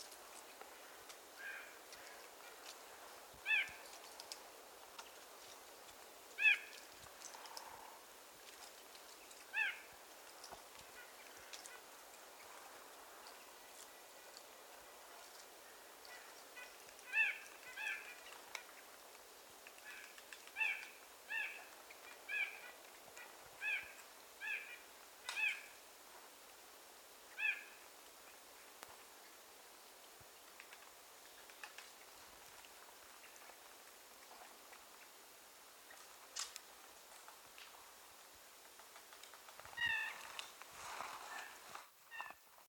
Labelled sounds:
White-breasted Nuthatch (Sitta carolinensis)
- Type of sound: call